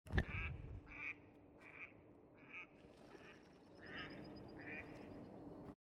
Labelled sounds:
Mallard (Anas platyrhynchos)
- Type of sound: flight call
- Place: Gmina Pszczyna (near Pszczyna), pszczyński, śląskie, Poland
- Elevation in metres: 240
- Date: 2016-02-27 08:30